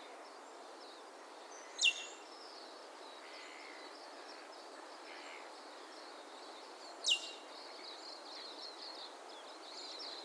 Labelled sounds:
Crescent Honeyeater (Phylidonyris pyrrhopterus)
- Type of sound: call